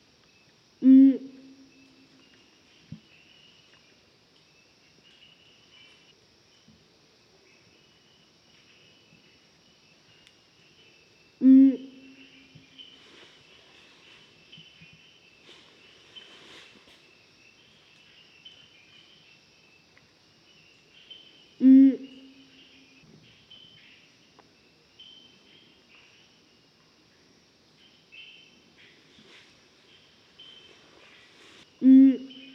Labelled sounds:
Vermiculated Fishing Owl (Scotopelia bouvieri)
- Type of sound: song